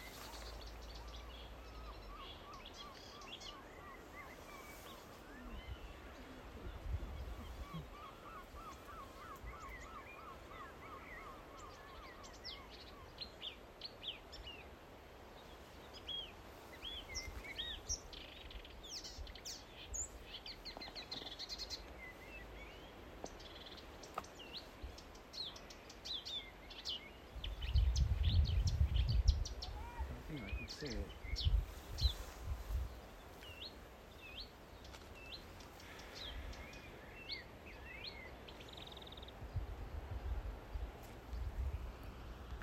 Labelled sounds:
Marsh Warbler (Acrocephalus palustris)
- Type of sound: song